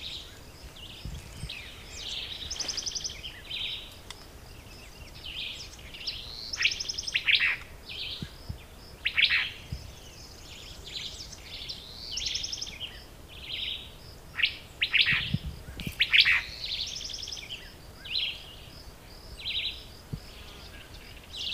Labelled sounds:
Olivaceous Elaenia (Elaenia mesoleuca)
- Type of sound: Song